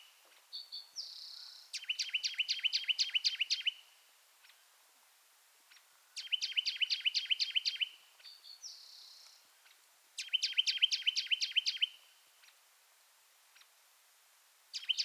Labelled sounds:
Juniper Titmouse (Baeolophus ridgwayi)